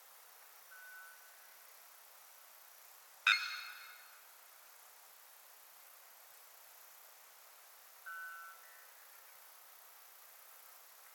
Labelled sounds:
Bearded Bellbird (Procnias averano)
- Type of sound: song
- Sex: male
- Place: KM756, Troncal 10, Sierra de Lema, Bolívar, Venezuela
- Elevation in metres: 1400
- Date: 2013-02-07 11:31
- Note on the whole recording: Distance to mic. c.150m. Natural song of male perched on top of dead tree but at eye level across power line cut